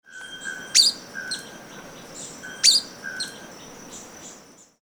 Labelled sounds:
Restinga Tyrannulet (Phylloscartes kronei)
- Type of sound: chamado
- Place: Próximo à comunidade de Riozinho, Guaratuba-PR, Paraná, Brazil
- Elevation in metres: 30
- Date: 2017-08-03 09:25
- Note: habitat:Restinga; recorder:Sony PCM-M10; microphone:Sennheiser ME-066; volume setting:6.; weather:Ensolarado